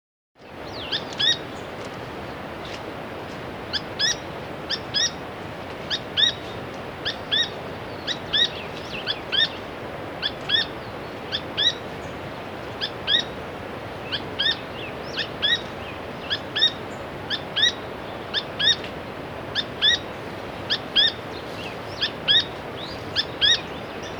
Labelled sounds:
Apurimac Spinetail (Synallaxis courseni)
- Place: Bosques de Kiuñalla, Huanipaca, Apurimac, Peru
- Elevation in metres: 2900
- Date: 2022-03-05 08:00